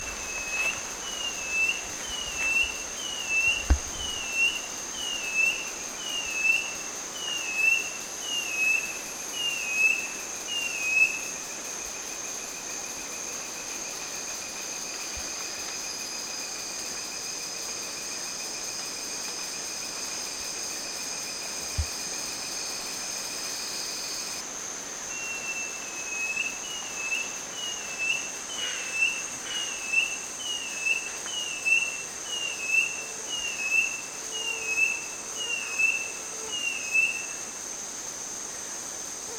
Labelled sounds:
Cinereous Mourner (Laniocera hypopyrra)
- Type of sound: song
- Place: Manu Wildlife Centre, Madre de Dios, Peru
- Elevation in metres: 300
- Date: 2009-08-20 11:30